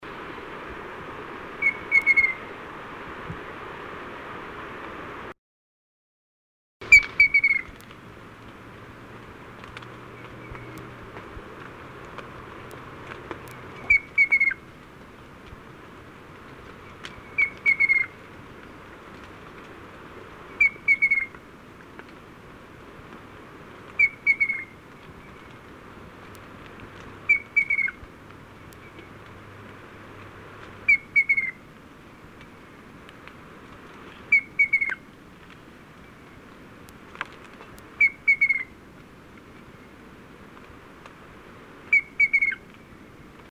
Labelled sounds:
Equatorial Antpitta (Grallaria saturata)
- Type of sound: song
- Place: Loja: Cajanuma, Ecuador
- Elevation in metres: 2750
- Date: 1991-02-02